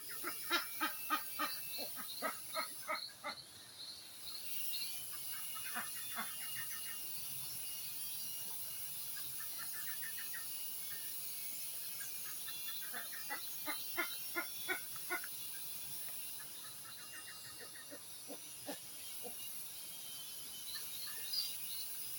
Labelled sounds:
Boat-billed Heron (Cochlearius cochlearius)
- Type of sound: song
- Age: adult
- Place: El Valle de Antón, Coclé Province, Panama
- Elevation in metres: 600
- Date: 2022-05-03 07:41